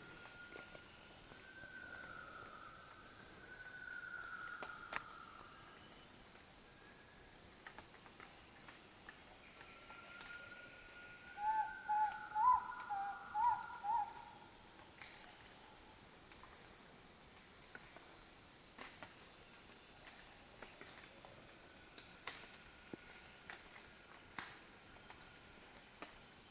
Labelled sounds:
Spotted Antpitta (Hylopezus macularius)
- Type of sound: song